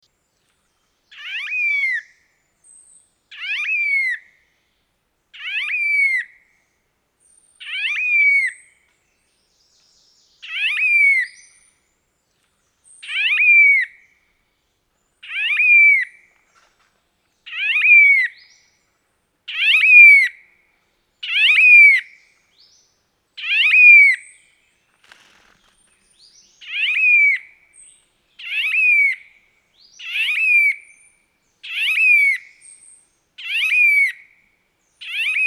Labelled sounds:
Chestnut-sided Shrike-Vireo (Vireolanius melitophrys)
- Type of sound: song
- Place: Volcan Nieve, Jalisco, Mexico
- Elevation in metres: 3000
- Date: 2015-05-30 08:00
- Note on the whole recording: song from the same bird as in XC265101, given a few minutes after playback. While singing the bird was perched 4-5m off the ground in dense pine-oak woodland